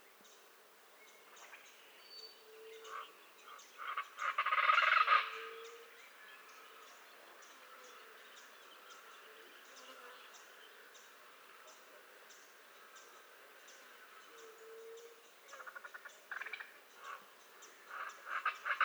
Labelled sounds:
Rufous-bellied Chachalaca (Ortalis wagleri)
- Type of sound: call